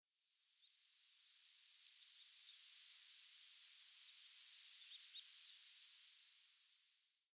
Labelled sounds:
Olive-backed Pipit (Anthus hodgsoni)
- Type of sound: call, flight call
- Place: Westenschouwen, Schouwen-Duiveland, Zeeland, Netherlands
- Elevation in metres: 10
- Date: 2023-09-26 09:46